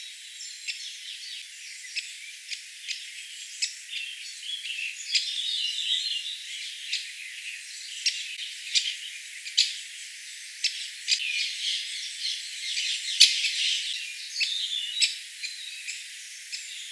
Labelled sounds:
Great Spotted Woodpecker (Dendrocopos major)